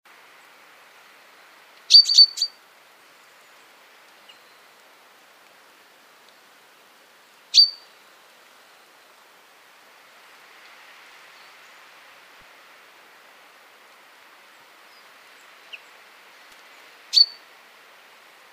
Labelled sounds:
Common Chaffinch (Fringilla coelebs)
- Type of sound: call
- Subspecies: gengleri
- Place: Wallington Hall, Northumberland, United Kingdom
- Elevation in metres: 153
- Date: 2010-11-24 10:00